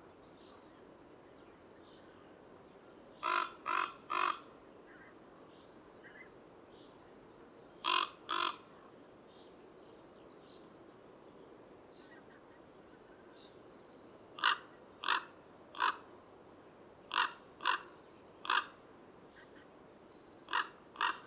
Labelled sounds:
Northern Raven (Corvus corax)